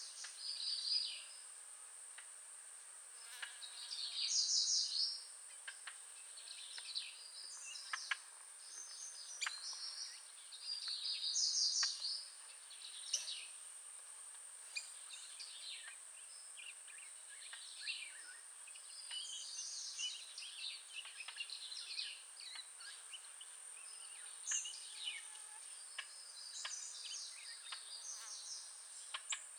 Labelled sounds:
Black-headed Grosbeak (Pheucticus melanocephalus)